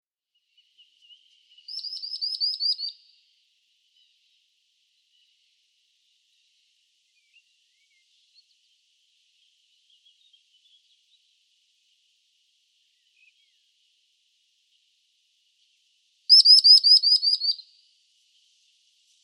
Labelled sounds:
Common Sandpiper (Actitis hypoleucos)
- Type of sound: call
- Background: (Achtergrond: pulli Fuut)
- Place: Molsbroek, Lokeren, Oost-Vlaanderen, Belgium
- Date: 2008-05-13 21:35